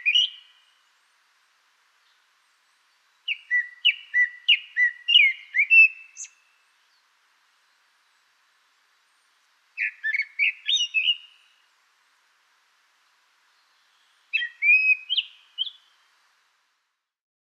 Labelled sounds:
Japanese Thrush (Turdus cardis)
- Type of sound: song